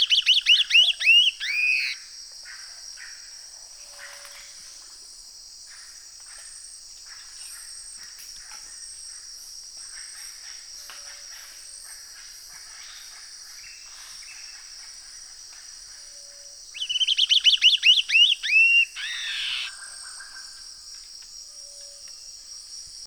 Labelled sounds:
Lunulated Antbird (Oneillornis lunulatus)
- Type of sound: song